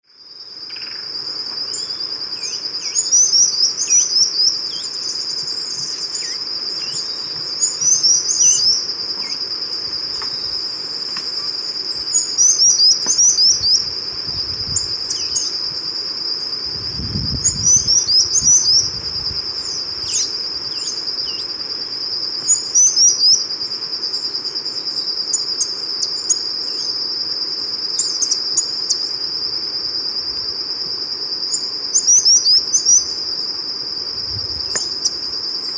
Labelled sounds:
White-winged Tanager (Piranga leucoptera)
- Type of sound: song
- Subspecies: ardens
- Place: Pichincha: Maquipucuna at 1350 m, Ecuador
- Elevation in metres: 1350
- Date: 1993-03-30